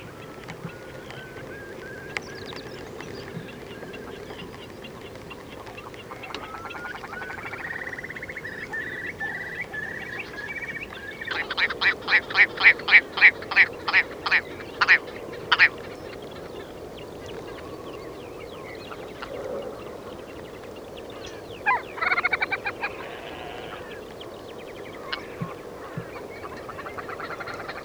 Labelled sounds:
Willow Ptarmigan (Lagopus lagopus)
- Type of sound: call, song
- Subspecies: scotica
- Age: adult
- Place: Lochindorb, Badenoch and Strathspey, Highland, Scotland, United Kingdom
- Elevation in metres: 300
- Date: 2023-03-28 06:35